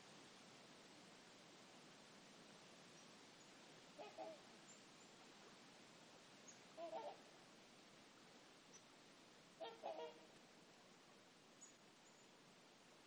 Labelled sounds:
Trumpeter Swan (Cygnus buccinator)
- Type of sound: call
- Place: Savonoski Lake, Alaska, United States
- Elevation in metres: 84
- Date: 2017-07-11